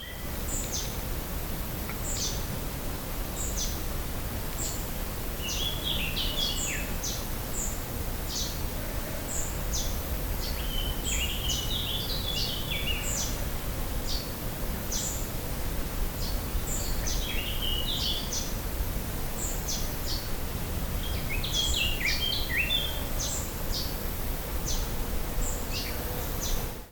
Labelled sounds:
Spotted Flycatcher (Muscicapa striata)
- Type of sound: begging call, call
- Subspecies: striata
- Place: Marais de Lavours, Ain, France
- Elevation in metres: 240
- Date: 2013-07-19 14:00
- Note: Family; probably adult(s) and juvenile(s) calling